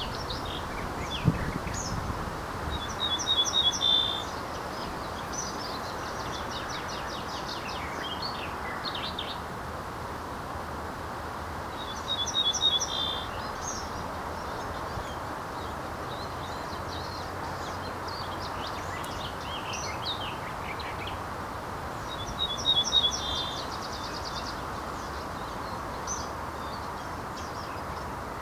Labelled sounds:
Ortolan Bunting (Emberiza hortulana)
- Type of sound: song